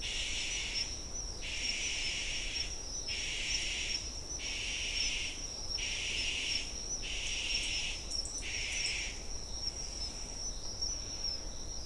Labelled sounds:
Australian Masked Owl (Tyto novaehollandiae)